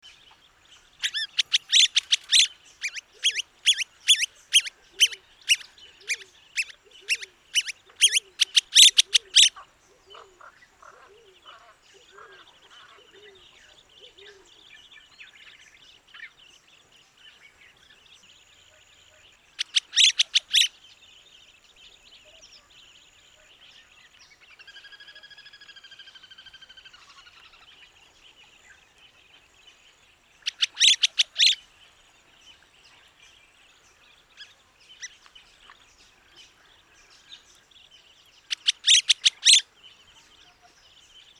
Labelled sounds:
African Pygmy Goose (Nettapus auritus)
- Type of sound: call
- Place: Lake Awassa, Ethiopia
- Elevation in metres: 1700
- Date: 2015-11-05 08:20
- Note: calls from a male bird at fairly close range, near the edge of the lake in an area with dense lily pad cover